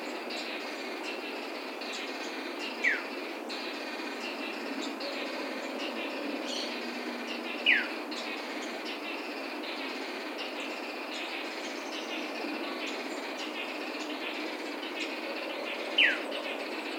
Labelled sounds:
Yungas Manakin (Chiroxiphia boliviana)
- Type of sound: call, display vocalization
- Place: Miguelito Pipeline Rd., Cochabamba dept., Bolivia
- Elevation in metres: 1700
- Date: 2016-09-12 07:00